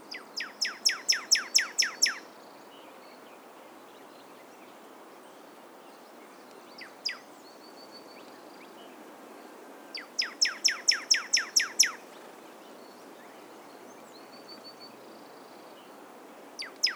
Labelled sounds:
Pyrrhuloxia (Cardinalis sinuatus)
- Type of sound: song